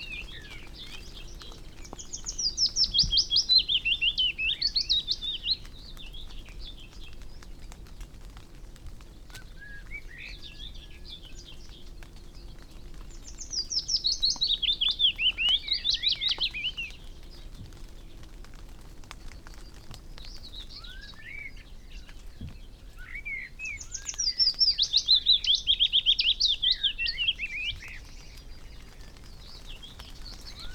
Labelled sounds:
Willow Warbler (Phylloscopus trochilus)
- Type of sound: song